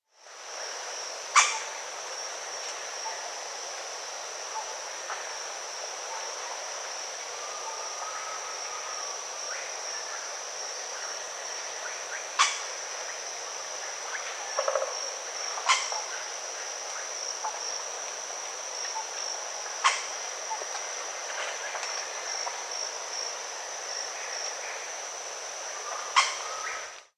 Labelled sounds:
Peruvian Recurvebill (Syndactyla ucayalae)
- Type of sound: call
- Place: Pantiacolla Lodge, Madre de Dios, Peru
- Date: 2009-07-27 09:00
- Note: ID certainty 100%. (Archiv. tape 545 side A track 55 seq. A)